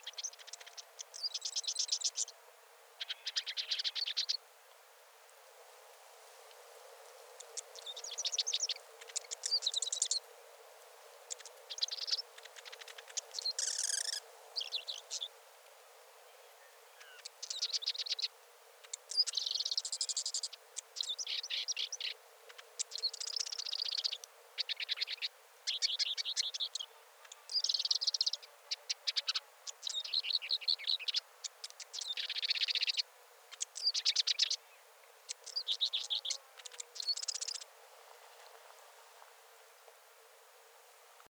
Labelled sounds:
Grass Wren (Cistothorus platensis)
- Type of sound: song